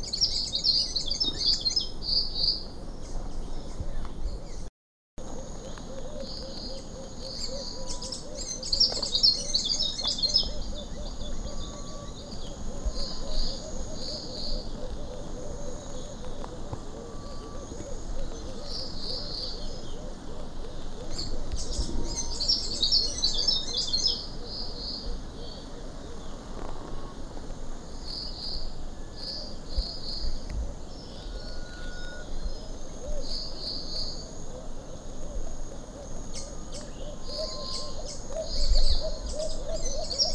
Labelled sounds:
Palau Fantail (Rhipidura lepida)
- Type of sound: song